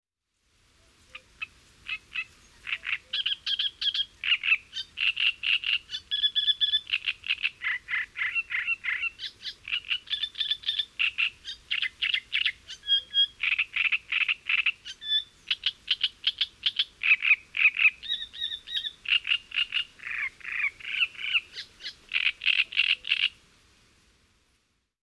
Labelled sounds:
Great Reed Warbler (Acrocephalus arundinaceus)
- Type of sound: song
- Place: Tulcea, Romania
- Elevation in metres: 0
- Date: 1997-05-21 18:00